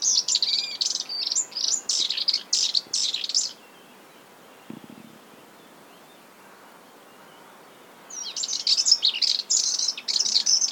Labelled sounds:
Moltoni's Warbler (Curruca subalpina)
- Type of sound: song